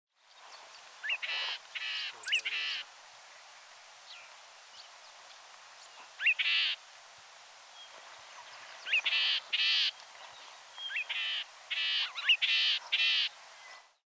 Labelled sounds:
Southern Fiscal (Lanius collaris)
- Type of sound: call
- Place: Namibgrens guest farm, Namibia
- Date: 2016-11-05 17:00